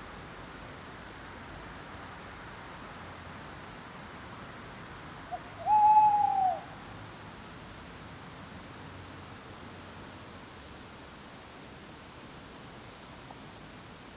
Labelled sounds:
Tawny Owl (Strix aluco)
- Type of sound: call